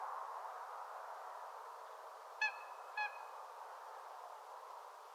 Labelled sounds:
Eurasian Coot (Fulica atra)
- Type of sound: nocturnal flight call
- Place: Arrondissement de Compiègne (near Candor), Oise, Hauts-de-France, France
- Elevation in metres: 70
- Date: 2022-03-20 23:00
- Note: Nocmig : enregistreur Zoom H5, micros omnidirectionnels (stéréo), high pass filter 500 Hz Habitat : village, openfields, boisements SNR : 28 dB (ISO/ITU)